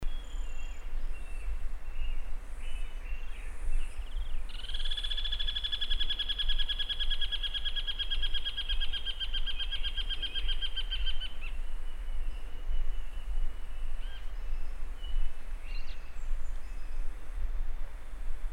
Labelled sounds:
Forest Kingfisher (Todiramphus macleayii)
- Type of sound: song
- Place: Wooroonooran, Cairns Regional, Queensland, Australia
- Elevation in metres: 360
- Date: 2010-10-12 09:30